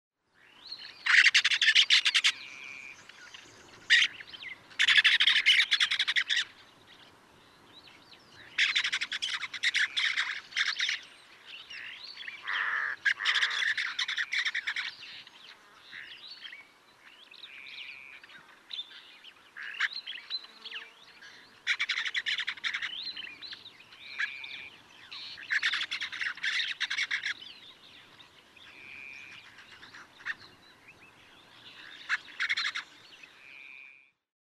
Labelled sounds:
Red-billed Buffalo Weaver (Bubalornis niger)
- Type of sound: call
- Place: Liben plain, Ethiopia
- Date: 2015-12-13 10:30